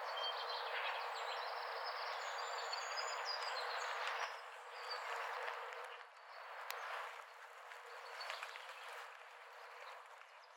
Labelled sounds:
Common Chaffinch (Fringilla coelebs)
- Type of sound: song